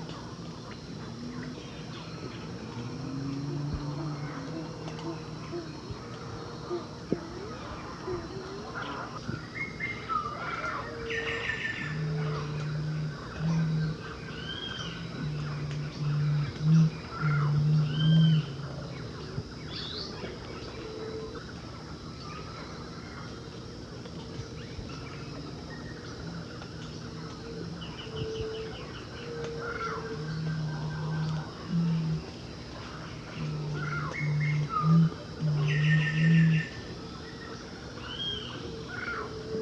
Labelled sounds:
Bare-faced Curassow (Crax fasciolata)
- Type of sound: song